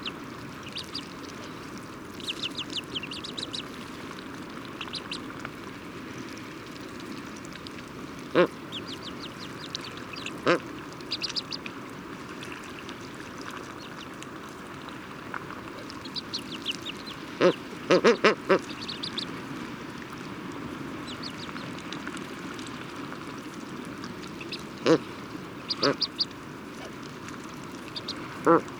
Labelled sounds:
Kelp Goose (Chloephaga hybrida)
- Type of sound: call